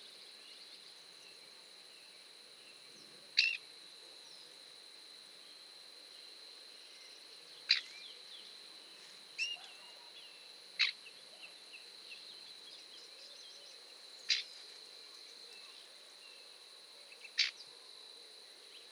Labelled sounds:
Eurasian Reed Warbler (Acrocephalus scirpaceus)